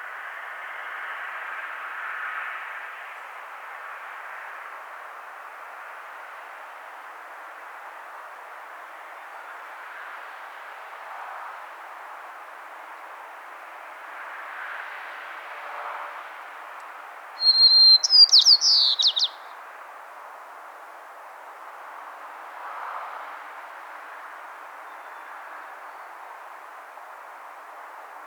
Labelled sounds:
White-crowned Sparrow (Zonotrichia leucophrys)